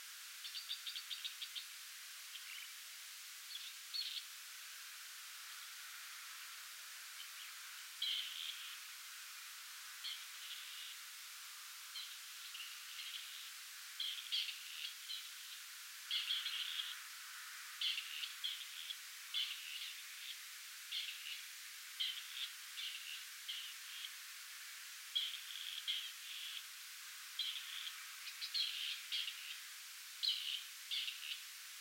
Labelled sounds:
Grey Partridge (Perdix perdix)